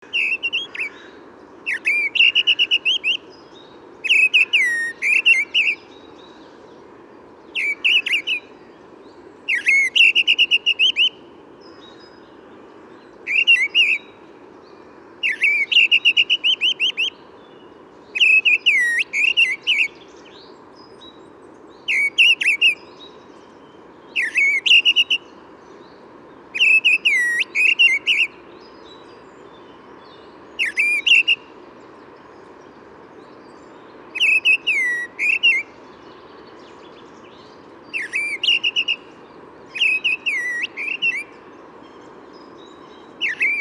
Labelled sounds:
Mistle Thrush (Turdus viscivorus)
- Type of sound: song
- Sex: male
- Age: adult
- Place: Paris, Arrondissement de Paris, Île-de-France, France
- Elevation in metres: 50
- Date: 2020-03-08 08:00